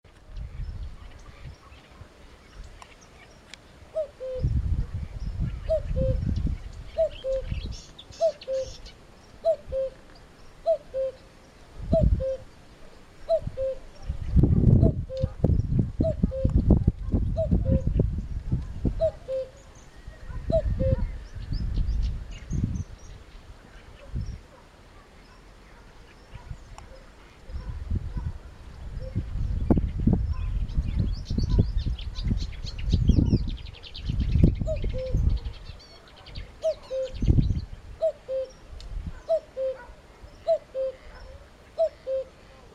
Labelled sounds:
Common Cuckoo (Cuculus canorus)
- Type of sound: song
- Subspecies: canorus
- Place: Toky, Pidvolochys'kyi district, Ternopil's'ka oblast, Ukraine
- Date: 2014-05-26
- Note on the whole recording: singing male